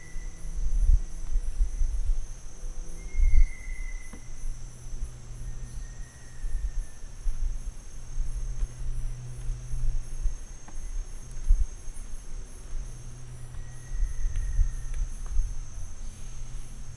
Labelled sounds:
Little Tinamou (Crypturellus soui)
- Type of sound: song